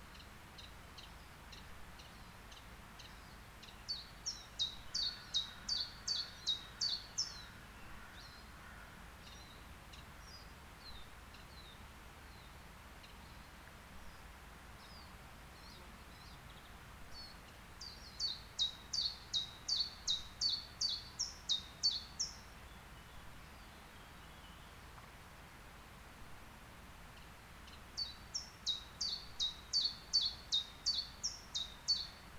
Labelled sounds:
Common Chiffchaff (Phylloscopus collybita)